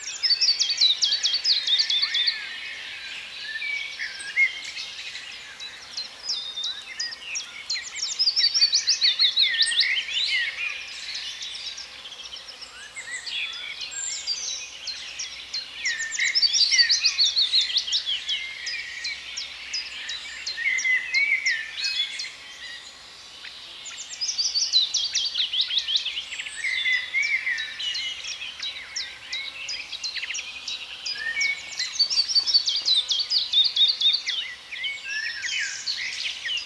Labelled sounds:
Willow Warbler (Phylloscopus trochilus)